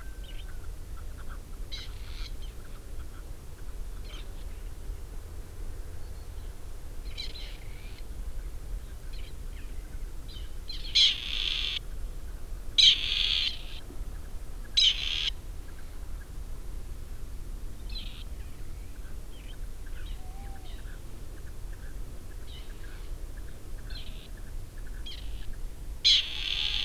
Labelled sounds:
Grey Partridge (Perdix perdix)